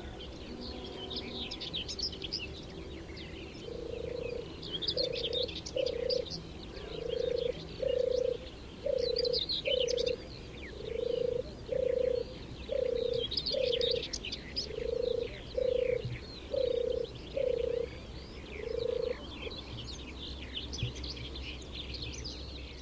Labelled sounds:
European Turtle Dove (Streptopelia turtur)
- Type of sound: song